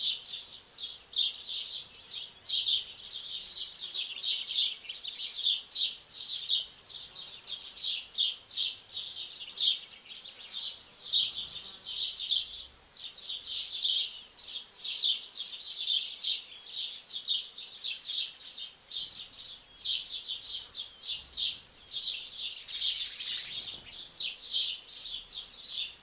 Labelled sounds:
House Sparrow (Passer domesticus)